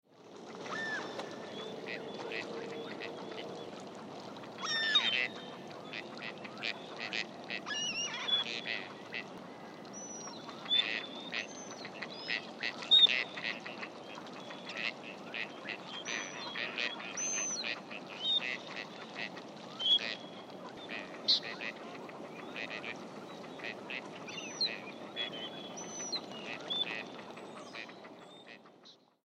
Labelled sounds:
Western Marsh Harrier (Circus aeruginosus)
- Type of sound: flight call
- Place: Miradoiro Lagoa de Vixán, Carreira, Ribeira, Galicia, Spain
- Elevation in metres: 0
- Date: 2023-01-04 15:00